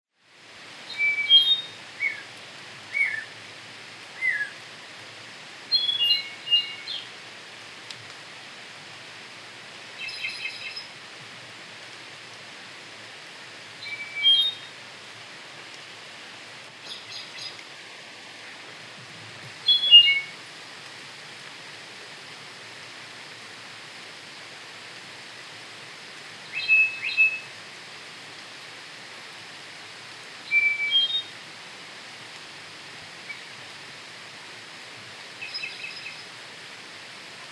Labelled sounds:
Slate-colored Solitaire (Myadestes unicolor)
- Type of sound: song
- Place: Guatemala Biotopo del Quetzal, Guatemala
- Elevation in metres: 1800
- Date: 2008-09-18